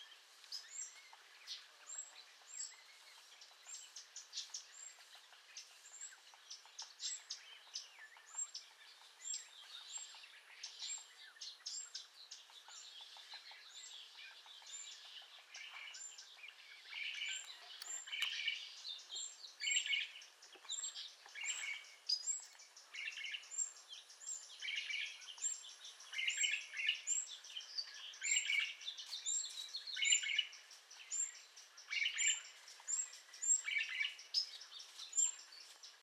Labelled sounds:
Crissal Thrasher (Toxostoma crissale)
- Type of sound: call